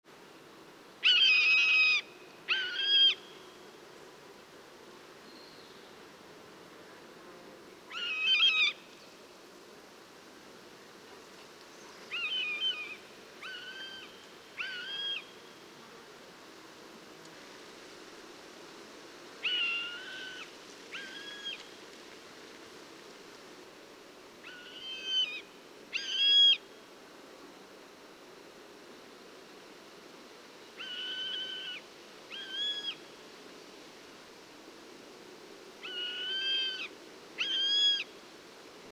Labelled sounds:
Common Buzzard (Buteo buteo)
- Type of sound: begging call
- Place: Källedalen, Fröstorp, Tibro, Västergötland, Sweden
- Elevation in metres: 140
- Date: 2011-08-04 10:29